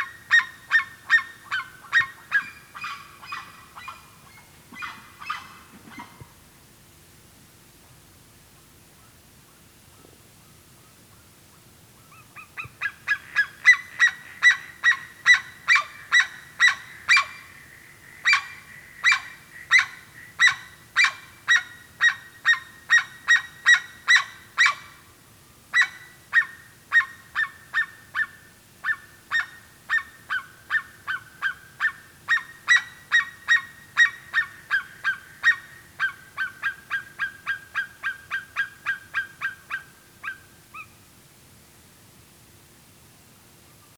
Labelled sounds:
Band-tailed Guan (Penelope argyrotis)
- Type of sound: call